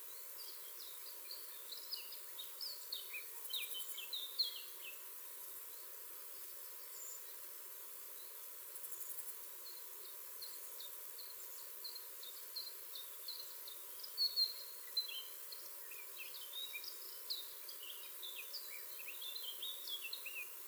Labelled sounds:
Eurasian Blackcap (Sylvia atricapilla)
- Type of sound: song